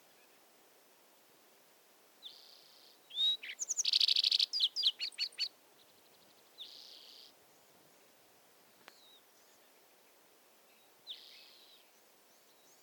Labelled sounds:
Lark Sparrow (Chondestes grammacus)
- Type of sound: song